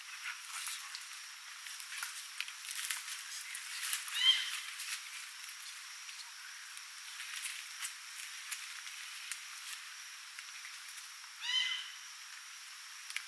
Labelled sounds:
Guianan Cock-of-the-rock (Rupicola rupicola)
- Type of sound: call